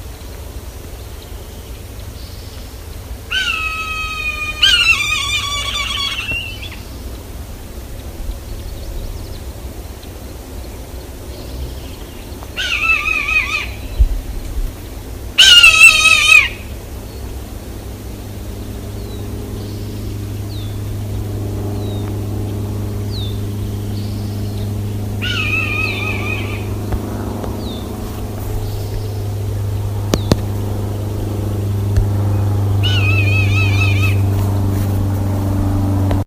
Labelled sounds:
Swainson's Hawk (Buteo swainsoni)